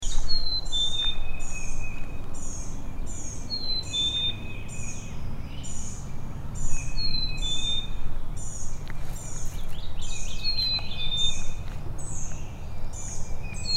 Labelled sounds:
Black-capped Chickadee (Poecile atricapillus)
- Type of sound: song
- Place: Konza Prairie Nature Preserve, Riley County, Kansas, United States
- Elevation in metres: 320
- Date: 2017-05-12 06:00
- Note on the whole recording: Natural song from bird moving through lower branches of woodland trees. Change in pitch halfway through the cut